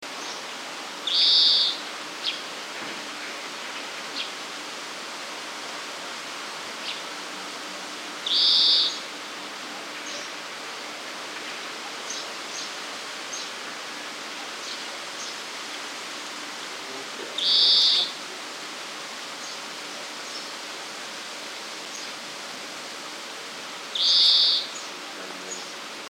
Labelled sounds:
Grey-capped Greenfinch (Chloris sinica)
- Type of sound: song
- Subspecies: ussuriensis
- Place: Komsomolsk-on-Amur, gorod Komsomolsk-na-Amure, Khabarovsk Krai, Russian Federation
- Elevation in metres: 20
- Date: 2013-06-10 07:00